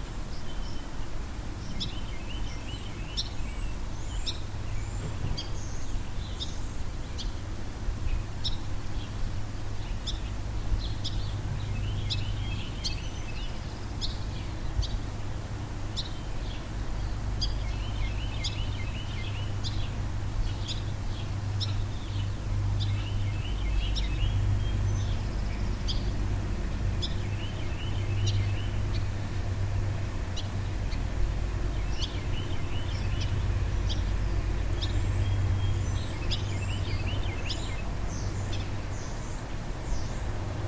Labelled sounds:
Song Sparrow (Melospiza melodia)
- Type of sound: call